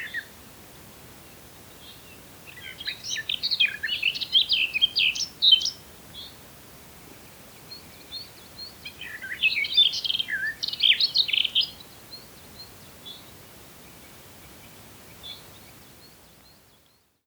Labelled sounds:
Garden Warbler (Sylvia borin)
- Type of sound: song